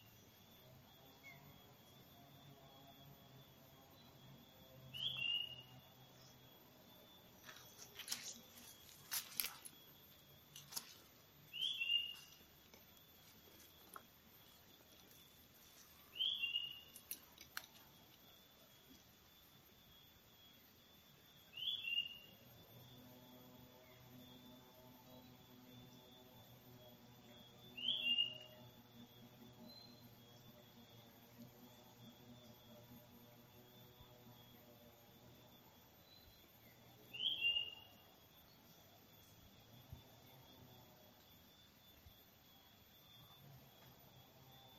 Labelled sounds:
Javan Black-capped Babbler (Pellorneum capistratum)
- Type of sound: song
- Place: Kalibawang, Kabupaten Kulon Progo, Daerah Istimewa Yogyakarta, Indonesia
- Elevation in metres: 360
- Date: 2017-02-23 11:00